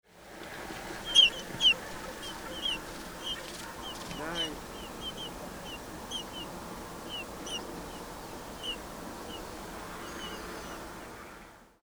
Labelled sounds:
Eurasian Bullfinch (Pyrrhula pyrrhula)
- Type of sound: flight call
- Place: Harden Quarries, Penistone, South Yorkshire, England, United Kingdom
- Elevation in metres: 400
- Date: 2021-11-03 09:34
- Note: Flight calls from a group of nine on migration